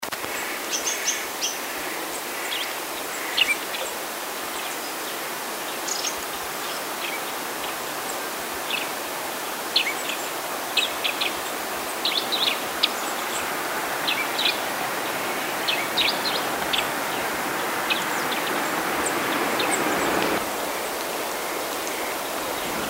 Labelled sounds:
Red Crossbill (Loxia curvirostra)
- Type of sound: call, song
- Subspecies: himalayensis
- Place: Road to Chele La, Bhutan
- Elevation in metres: 2800
- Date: 2012-11-04 10:30